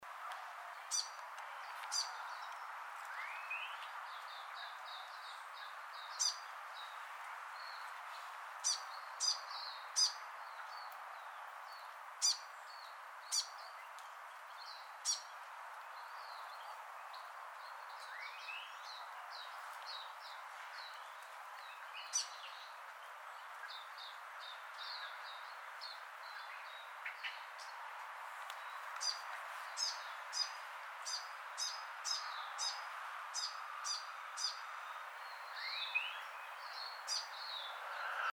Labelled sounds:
New Zealand Fantail (Rhipidura fuliginosa)
- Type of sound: call
- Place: Heywood Terrace, Christchurch, South Island, New Zealand
- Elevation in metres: 20
- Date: 2010-03-06 10:05
- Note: Natural calls of single individual in urban neighborhood